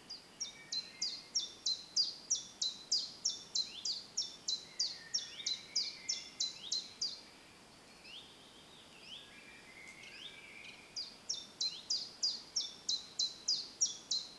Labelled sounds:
Common Chiffchaff (Phylloscopus collybita)